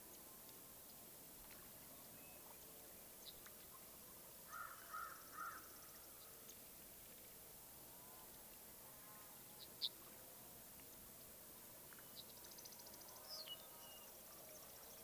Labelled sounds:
Eastern Meadowlark (Sturnella magna)